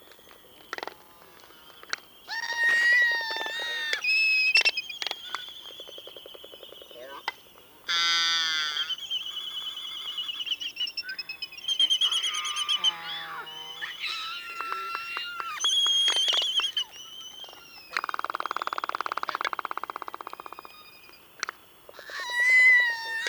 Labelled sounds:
Laysan Albatross (Phoebastria immutabilis)
- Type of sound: call
- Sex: female, male
- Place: Sand Island, Midway Atoll, United States
- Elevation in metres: 10
- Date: 1997-12-27
- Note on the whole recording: Laysan albatross soundscape ... not filtered ... parabolic ... pair dancing